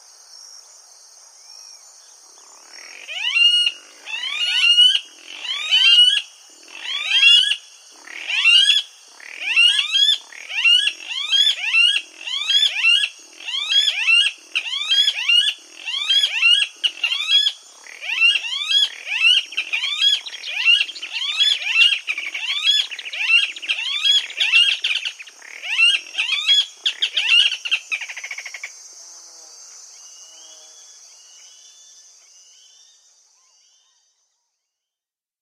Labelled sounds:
Blackish Rail (Pardirallus nigricans)
- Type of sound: song
- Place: Reserva Ecológica de Guapi Açu (REGUA), RJ, Brazil
- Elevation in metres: 30
- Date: 2015-10-21 18:40